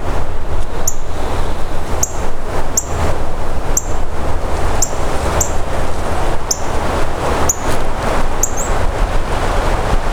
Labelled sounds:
Northern Cardinal (Cardinalis cardinalis)